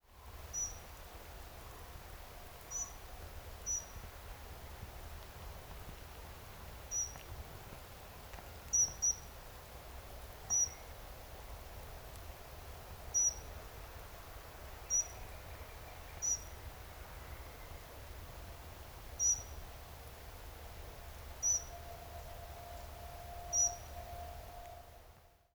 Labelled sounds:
Dunnock (Prunella modularis)
- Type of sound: call
- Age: adult
- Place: Vega de Toledo (near Polán), Toledo, Castilla-La Mancha, Spain
- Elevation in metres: 420
- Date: 2021-01-19 13:30
- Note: Bird perched on top of a Ulmus minor. The habitat are Ulmus minor forest, near a riverbank of Tajo river